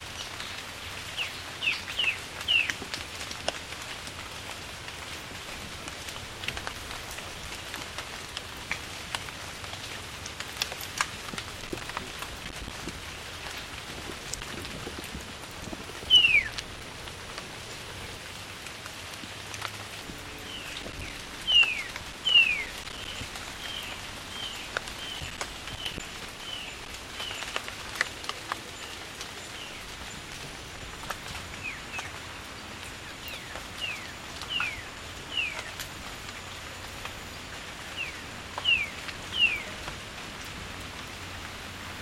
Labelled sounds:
Short-tailed Babbler (Pellorneum malaccense)
- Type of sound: call, song
- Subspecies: malaccense
- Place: Central Catchment Nature Reserve, Singapore
- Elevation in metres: 60
- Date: 2013-08-12 09:30